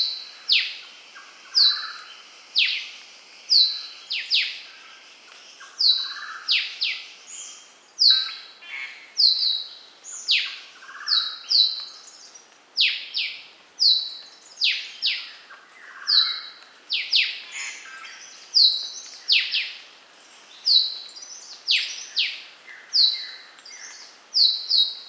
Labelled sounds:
Bornean Whistler (Pachycephala hypoxantha)
- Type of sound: song